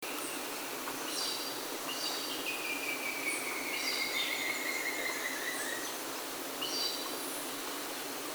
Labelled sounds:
Elegant Woodcreeper (Xiphorhynchus elegans)
- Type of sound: song
- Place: Purus River, Boca do Acre, State of Amazonas, Brazil
- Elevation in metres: 150
- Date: 2016-05-20 06:30